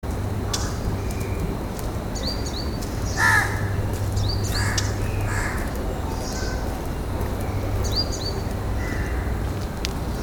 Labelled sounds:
Purple-rumped Sunbird (Leptocoma zeylonica)
- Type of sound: call
- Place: Bardez (near Calangute), North Goa, Goa, India
- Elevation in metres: 10
- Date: 2013-12-09 07:00